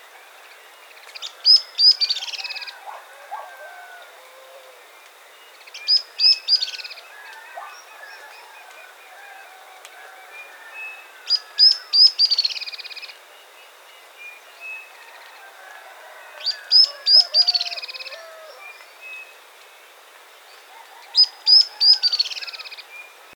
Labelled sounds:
Line-cheeked Spinetail (Cranioleuca antisiensis)
- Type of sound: song